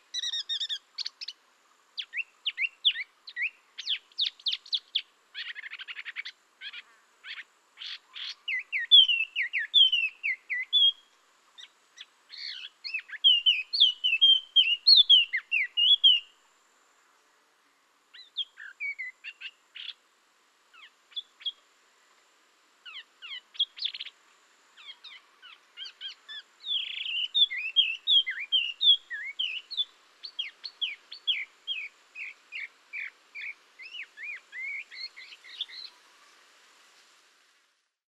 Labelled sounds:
Spot-throated Babbler (Pellorneum albiventre)
- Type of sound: song